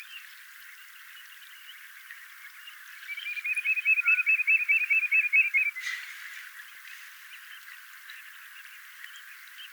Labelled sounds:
Common Redshank (Tringa totanus)
- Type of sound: song
- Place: Castiglione della Pescaia, Provincia di Grosseto, Toscana, Italy
- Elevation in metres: 0
- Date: 2015-03-03 18:00